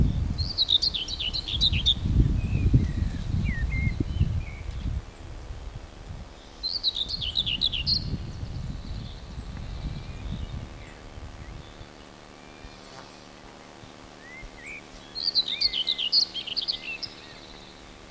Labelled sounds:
Common Whitethroat (Curruca communis)
- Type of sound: song
- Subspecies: communis
- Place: Viggiano, Provincia di Potenza, Basilicata, Italy
- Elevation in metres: 1200
- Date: 2021-06-08 12:30